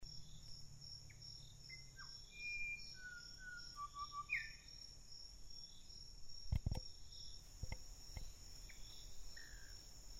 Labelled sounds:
Antioquia Wren (Thryophilus sernai)
- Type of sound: song
- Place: Corralito, San Jeronimo, Cauca Valley, Antioquia, Colombia
- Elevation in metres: 500
- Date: 2011-05-16 07:00